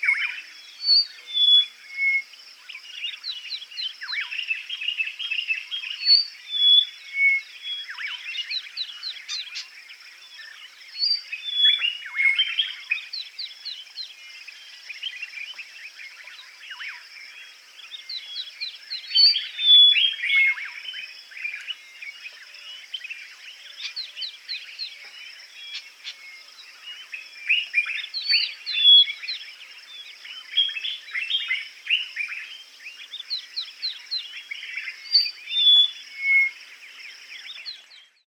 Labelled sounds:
Chinspot Batis (Batis molitor)
- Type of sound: song
- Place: Paraa, Murchinson Falls National Park, NW Uganda, Uganda
- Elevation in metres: 650
- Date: 2015-03-12 06:50